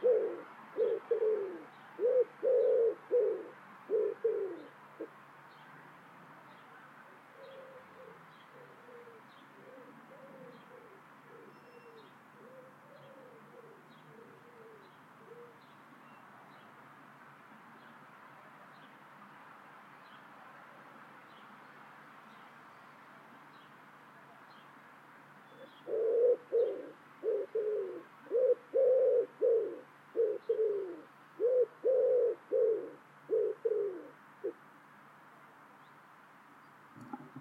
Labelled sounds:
Common Wood Pigeon (Columba palumbus)
- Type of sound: song